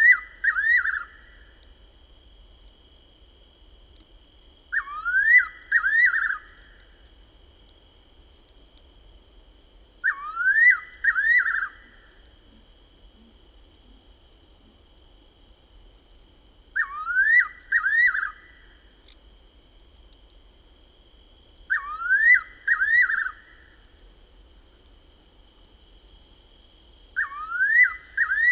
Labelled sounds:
Fiery-necked Nightjar (Caprimulgus pectoralis)
- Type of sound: song